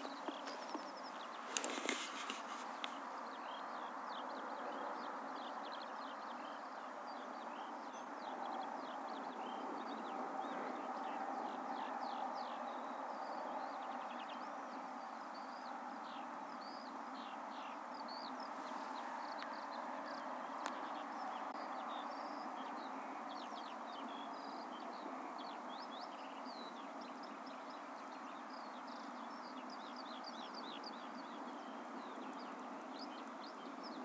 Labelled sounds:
Eurasian Skylark (Alauda arvensis)